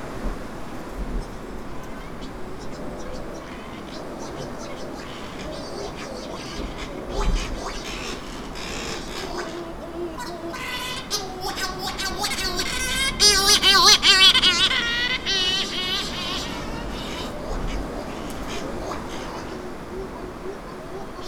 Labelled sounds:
Cory's Shearwater (Calonectris borealis)